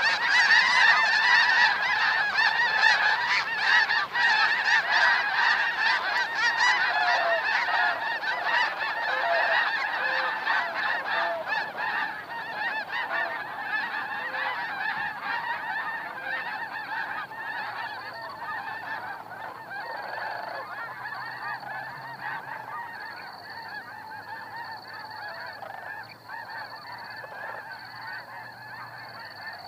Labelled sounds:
Snow Goose (Anser caerulescens)
- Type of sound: flight call